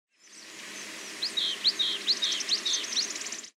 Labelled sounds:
Rufous-vented Tit (Periparus rubidiventris)